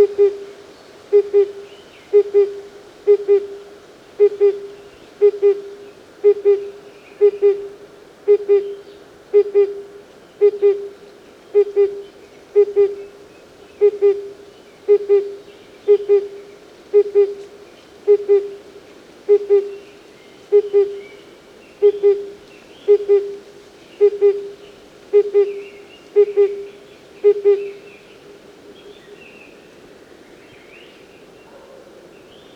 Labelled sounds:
Oriental Cuckoo (Cuculus optatus)